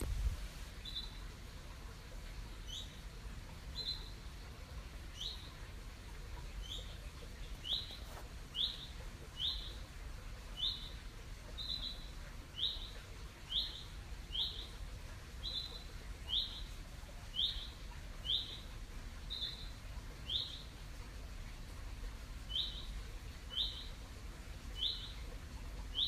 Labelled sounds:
Common Chaffinch (Fringilla coelebs)
- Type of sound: call
- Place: Axel, Terneuzen, Zeeland, Netherlands
- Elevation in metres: 5
- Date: 2017-06-08 21:00
- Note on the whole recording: Cityplace, between houses, with backgroundsound of gardenwaterfall